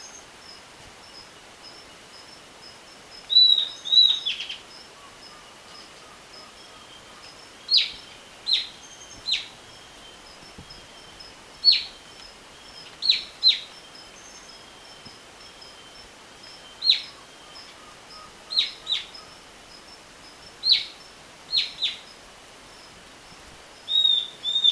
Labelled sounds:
Dot-winged Antwren (Microrhopias quixensis)